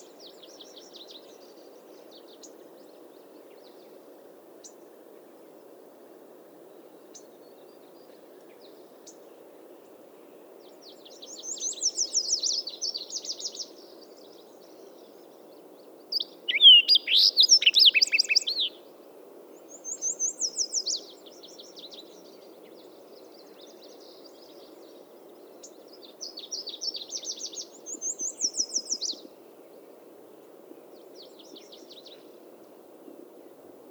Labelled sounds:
Thick-billed Fox Sparrow (Passerella megarhyncha)
- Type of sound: song